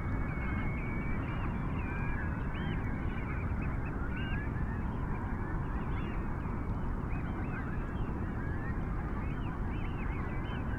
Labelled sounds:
Pink-footed Goose (Anser brachyrhynchus)